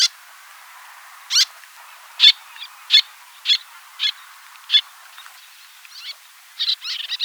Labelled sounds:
Little Tern (Sternula albifrons)
- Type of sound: call, flight call
- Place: Saintes-Maries-de-la-Mer, Bouches-du-Rhône, Provence-Alpes-Côte d'Azur, France
- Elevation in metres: 0
- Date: 2017-05-26 20:00